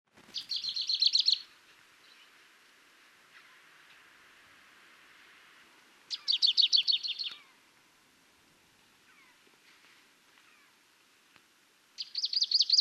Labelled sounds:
Tickell's Leaf Warbler (Phylloscopus affinis)
- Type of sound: song
- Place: Alashan hills between Chaka and Dulan, Qinghai, China
- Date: 2019-07-08 16:30